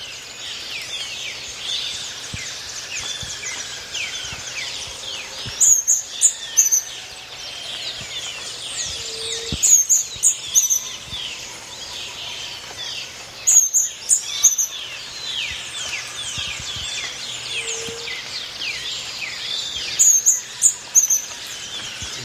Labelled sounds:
Rufous-tailed Hummingbird (Amazilia tzacatl)
- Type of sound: dawn song